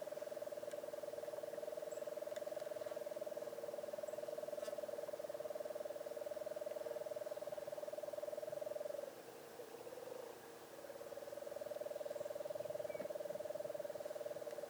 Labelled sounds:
Lesser Nighthawk (Chordeiles acutipennis)